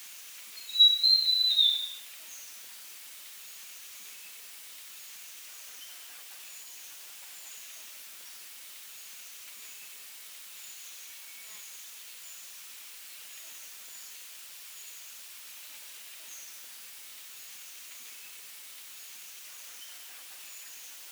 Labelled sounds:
Uganda Woodland Warbler (Phylloscopus budongoensis)
- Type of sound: song